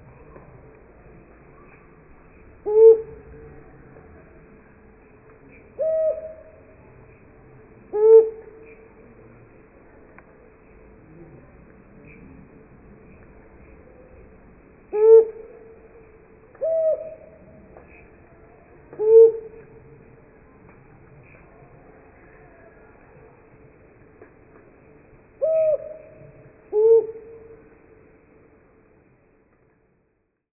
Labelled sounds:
Mottled Wood Owl (Strix ocellata)
- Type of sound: call